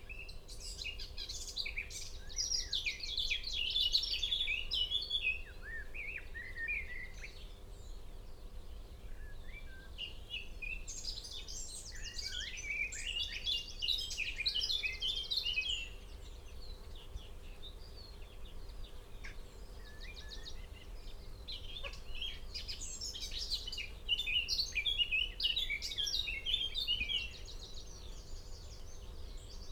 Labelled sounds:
Eurasian Blackcap (Sylvia atricapilla)
- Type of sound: song